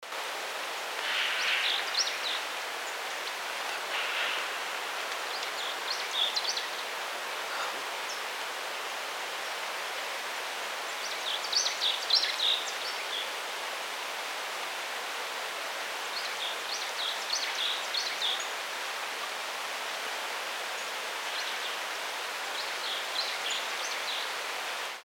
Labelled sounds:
Great Tit (Parus major)
- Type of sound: song
- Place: Belgrad Ormanı, İstanbul, Turkey
- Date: 2008-12-29 13:30